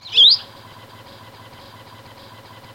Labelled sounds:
Common Rosefinch (Carpodacus erythrinus)
- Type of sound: call
- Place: Doğubeyazıt, Ağrı Province, Turkey
- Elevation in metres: 2000
- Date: 2007-05-27 07:00